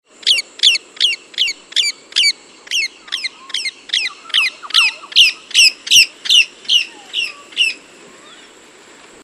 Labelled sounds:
Red-cheeked Parrot (Geoffroyus geoffroyi)
- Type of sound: flight call
- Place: Batanta Island, Papua Barat, Indonesia
- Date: 2009-07-24